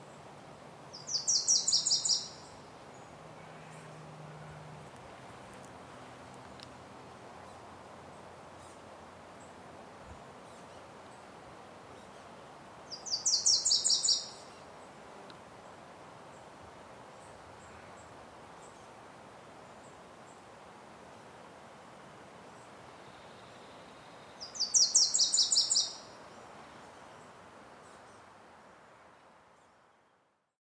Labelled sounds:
Wilson's Warbler (Cardellina pusilla)
- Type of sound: song